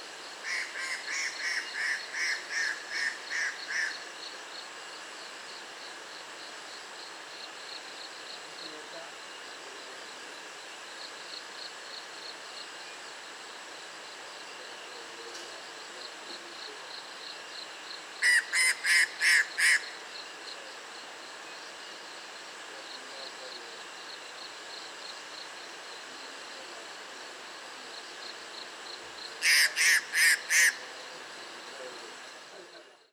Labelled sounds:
White-bellied Treepie (Dendrocitta leucogastra)
- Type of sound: call